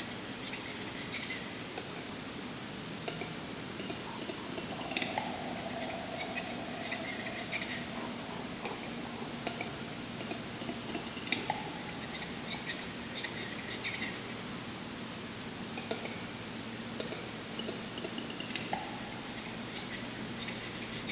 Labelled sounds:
Western Capercaillie (Tetrao urogallus)
- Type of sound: song